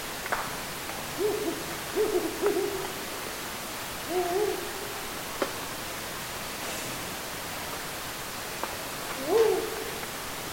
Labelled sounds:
African Wood Owl (Strix woodfordii)
- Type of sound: call